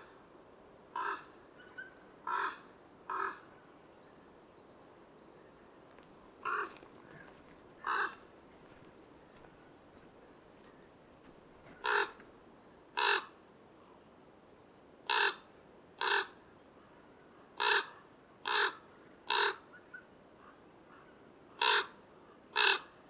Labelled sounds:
Northern Raven (Corvus corax)